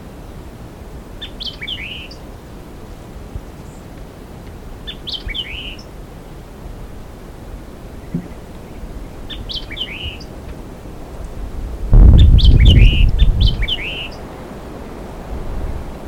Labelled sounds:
White-eyed Vireo (Vireo griseus)
- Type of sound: song